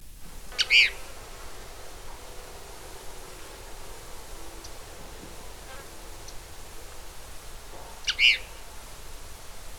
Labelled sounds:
Cassin's Kingbird (Tyrannus vociferans)
- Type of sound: call
- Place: Teotitlan, Oaxaca 1500 -, Mexico
- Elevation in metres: 1600
- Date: 2001-03-21 18:00